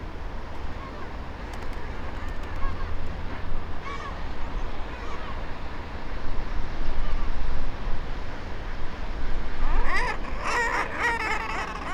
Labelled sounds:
Common Murre (Uria aalge)